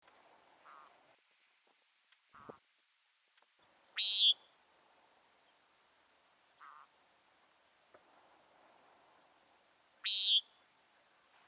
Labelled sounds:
Common Nighthawk (Chordeiles minor)
- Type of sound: call, song
- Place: East of Buckeye, Larimer County, Colorado, United States
- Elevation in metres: 1700
- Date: 2015-07-25 07:30
- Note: Bird perched on roadside fence post in short-grass prairie. Quiet "grunt" given 3 times; loud song phrase uttered twice. Recording filtered to remove wind noise